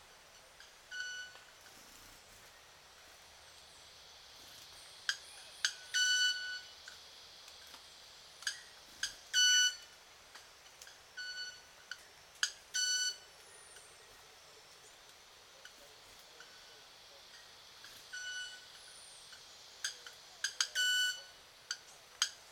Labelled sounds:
Club-winged Manakin (Machaeropterus deliciosus)
- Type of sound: song